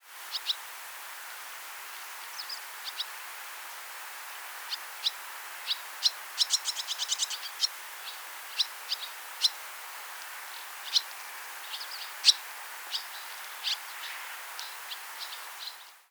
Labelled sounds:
Barn Swallow (Hirundo rustica)
- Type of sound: call, flight call
- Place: Gemeinde Schlins (near Schlins), Feldkirch, Vorarlberg, Austria
- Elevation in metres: 500
- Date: 2021-08-08 10:00
- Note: flying over meadows, feeding